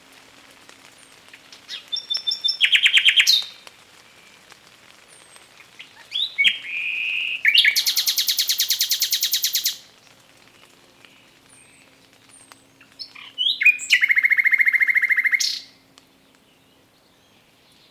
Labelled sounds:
Common Nightingale (Luscinia megarhynchos)
- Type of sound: song